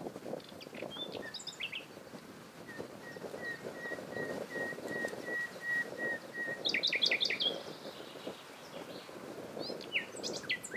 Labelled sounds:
Common Nightingale (Luscinia megarhynchos)
- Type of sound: song